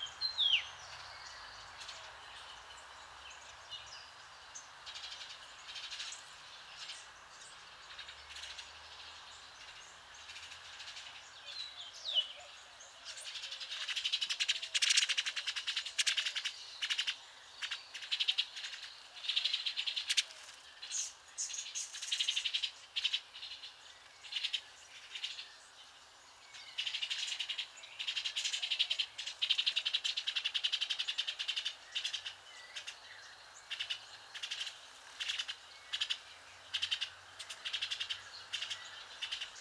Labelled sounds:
Orchard Oriole (Icterus spurius)